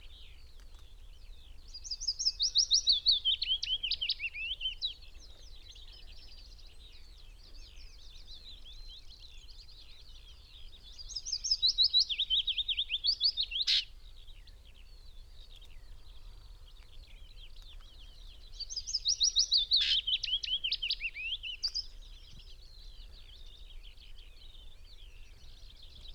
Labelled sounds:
Willow Warbler (Phylloscopus trochilus)
- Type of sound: song